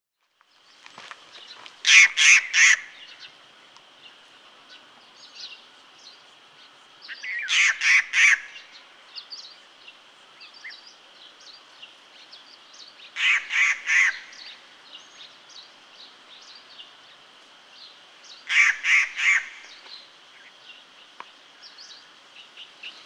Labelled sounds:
Grey Treepie (Dendrocitta formosae)
- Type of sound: call
- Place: Pangot, Uttarakhand, India
- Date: 2019-04-11 16:30